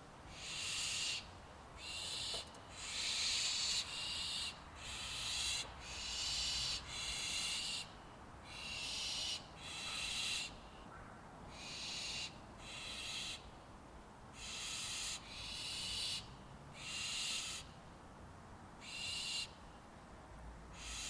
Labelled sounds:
Western Barn Owl (Tyto alba)